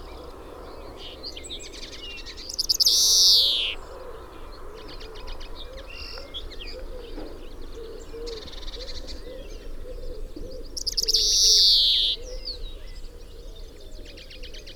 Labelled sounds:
European Greenfinch (Chloris chloris)
- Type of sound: call